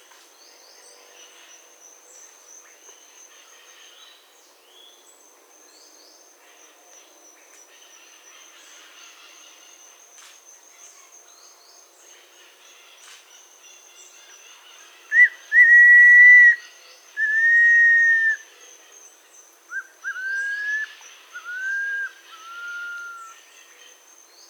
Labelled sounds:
Western Striolated Puffbird (Nystalus obamai)
- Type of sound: song